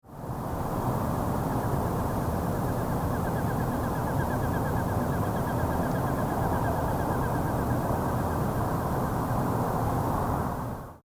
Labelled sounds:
Common Goldeneye (Bucephala clangula)
- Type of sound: flight call, nocturnal flight call
- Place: Helsinki, Helsinki, Uusimaa, Finland
- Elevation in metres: 40
- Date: 2019-03-20 01:19